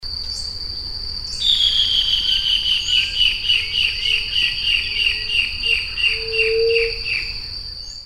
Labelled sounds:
Pale-legged Hornero (Furnarius leucopus)
- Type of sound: song
- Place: Pirapora, MG. Córrego dos Ovos, Brazil
- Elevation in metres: 500
- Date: 2002-02-12 07:14
- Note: gallery woodland in caatinga